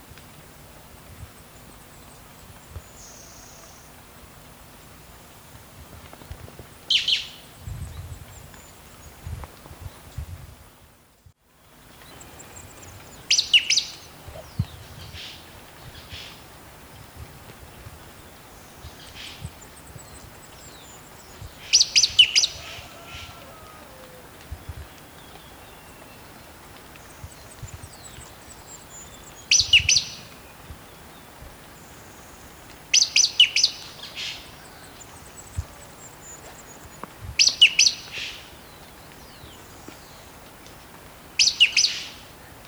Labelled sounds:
Beautiful Jay (Cyanolyca pulchra)
- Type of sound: song